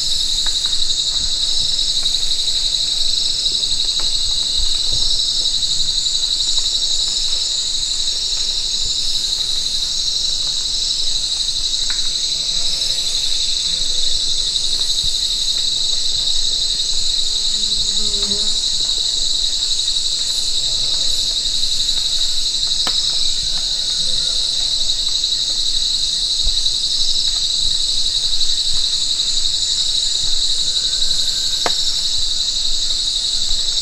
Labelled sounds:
Green-backed Trogon (Trogon viridis)
- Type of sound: song